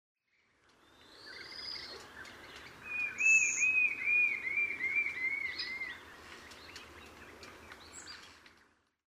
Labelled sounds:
Rufous-browed Peppershrike (Cyclarhis gujanensis)
- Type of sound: call
- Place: Ecoparque Los Besotes, Valledupar, Cesar, Colombia
- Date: 2021-11-13 07:00